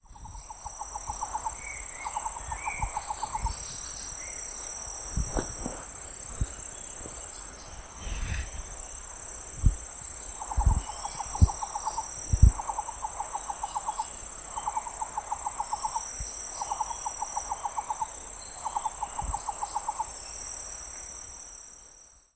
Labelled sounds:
Chinese Barbet (Psilopogon faber)
- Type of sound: song
- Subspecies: sini
- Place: Heyuan, Guangdong, China
- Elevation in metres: 420
- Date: 2013-08-01 10:30